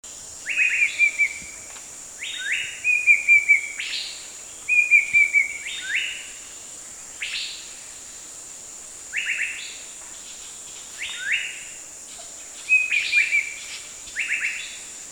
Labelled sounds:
Banded Bay Cuckoo (Cacomantis sonneratii)
- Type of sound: song
- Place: Ban Krang, KM 15-18, Kaeng Krachan NP, Phetchaburi, Thailand
- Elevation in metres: 320
- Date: 2014-03-15 11:00